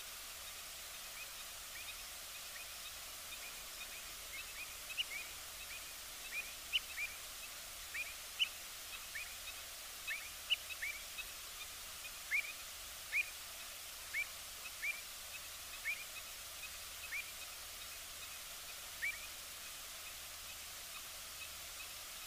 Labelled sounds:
Pied Avocet (Recurvirostra avosetta)